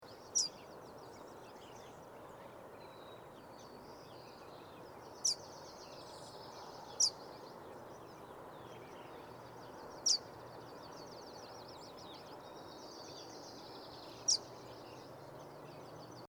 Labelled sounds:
Verdin (Auriparus flaviceps)
- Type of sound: call
- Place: Catalina State Park site A16, Pima County, Arizona, United States
- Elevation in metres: 800
- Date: 2015-03-31 06:00